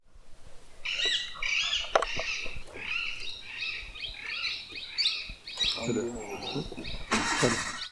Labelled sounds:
Alexandrine Parakeet (Psittacula eupatria)
- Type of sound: call
- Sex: male
- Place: Nagpur (near Totaladoh), Nagpur Division, Maharashtra, India
- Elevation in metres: 500
- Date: 2022-12-02 06:00